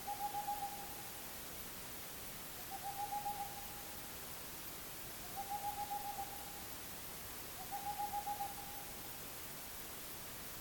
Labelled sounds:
Boreal Owl (Aegolius funereus)
- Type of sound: song